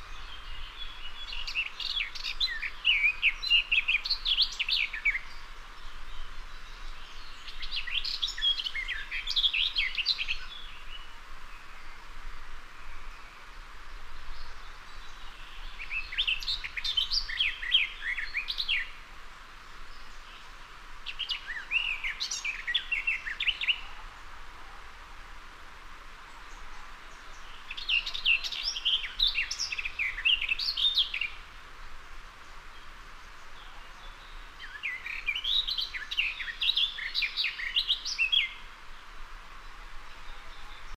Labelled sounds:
Garden Warbler (Sylvia borin)
- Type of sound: song